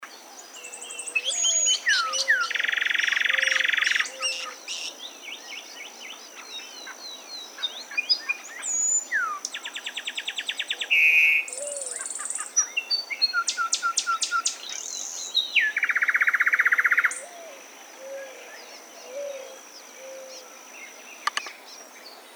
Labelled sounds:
Banded Wren (Thryophilus pleurostictus)
- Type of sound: call, song
- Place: La Paz, Departamento de La Paz, Honduras
- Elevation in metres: 600
- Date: 2020-07-25 06:30